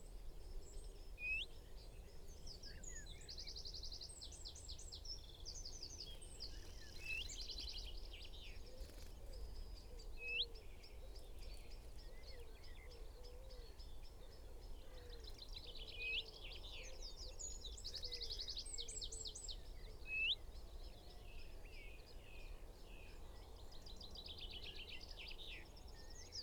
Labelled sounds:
Willow Warbler (Phylloscopus trochilus)